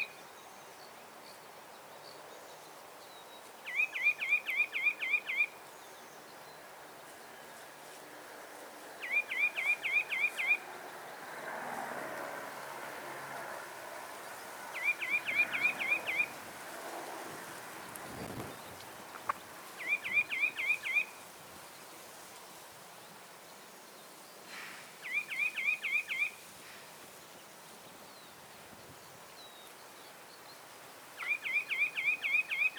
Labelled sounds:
White-breasted Nuthatch (Sitta carolinensis)
- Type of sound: song